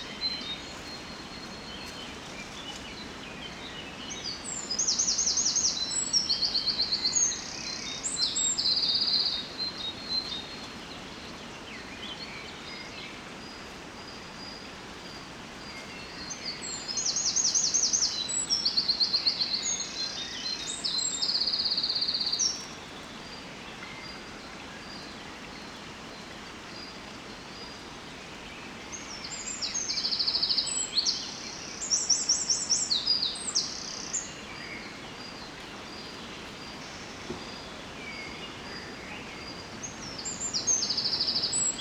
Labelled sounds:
Eurasian Wren (Troglodytes troglodytes)
- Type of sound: song